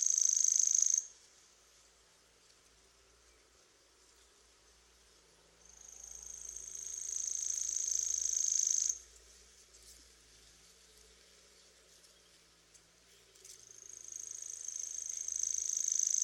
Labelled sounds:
Common Grasshopper Warbler (Locustella naevia)
- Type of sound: song